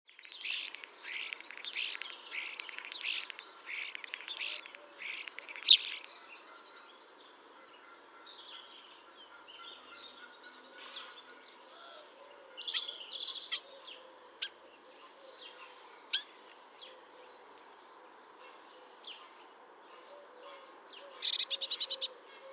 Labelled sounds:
Common Starling (Sturnus vulgaris)
- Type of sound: song
- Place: Geel, Antwerpen, Vlaanderen, Belgium
- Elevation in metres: 20
- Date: 2021-03-08 18:35